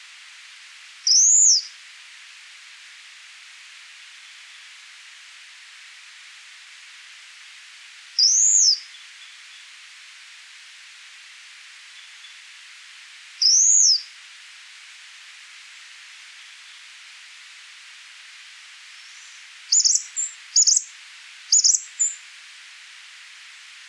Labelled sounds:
Slaty-backed Chat-Tyrant (Ochthoeca cinnamomeiventris)
- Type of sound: song
- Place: Guango Lodge, Napo, Ecuador
- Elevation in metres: 2700
- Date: 2019-11-03 00:00
- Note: Noice remaining after high-pass filter is the river on the background